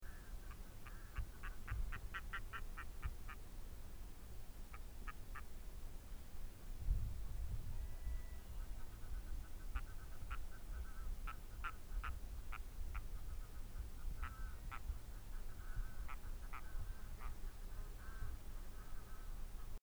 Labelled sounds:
Red-throated Loon (Gavia stellata)
- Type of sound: flight call
- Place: Dunrossness, Shetland Islands, Scotland, United Kingdom
- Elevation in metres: 20
- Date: 2020-08-18 15:00
- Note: Calls from bird flying overhead